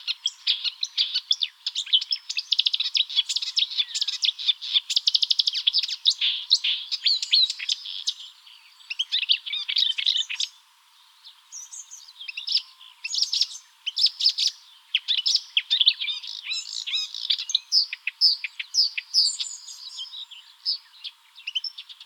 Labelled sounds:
Marsh Warbler (Acrocephalus palustris)
- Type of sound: song